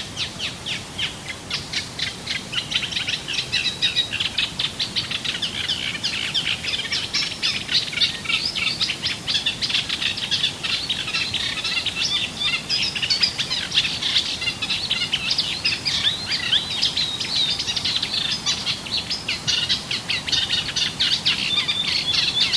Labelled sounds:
Eurasian Reed Warbler (Acrocephalus scirpaceus)
- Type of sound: song